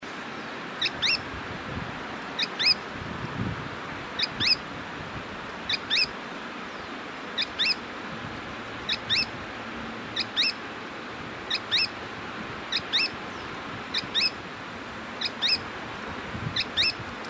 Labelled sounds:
Azara's Spinetail (Synallaxis azarae)
- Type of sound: call, song
- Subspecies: media
- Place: Cascada Velo de Novia, Zamora, Zamora Chinchipe, Ecuador
- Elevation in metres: 1545
- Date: 2011-11-15 08:00